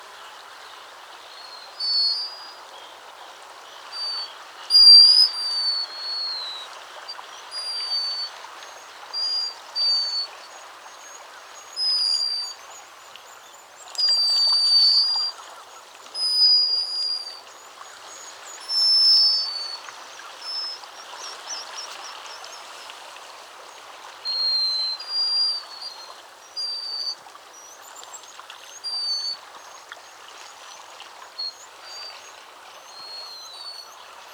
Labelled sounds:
Black Guillemot (Cepphus grylle)
- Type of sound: call, song
- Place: Flatey Island, Iceland
- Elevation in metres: 0
- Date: 2018-07-17 10:00